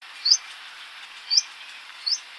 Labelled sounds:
Canary Islands Chiffchaff (Phylloscopus canariensis)
- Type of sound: call
- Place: La Caldera, Tenerife, Spain
- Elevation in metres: 90
- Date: 2004-12-28 07:00